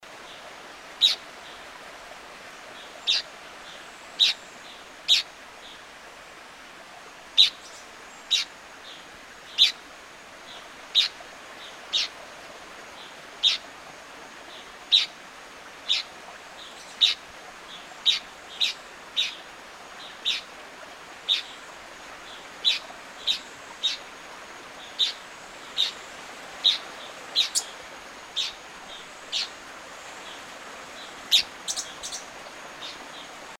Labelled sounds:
Dull-mantled Antbird (Sipia laemosticta)
- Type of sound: call, song
- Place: El Copé, Coclé, Panama
- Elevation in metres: 750
- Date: 2015-06-14 09:30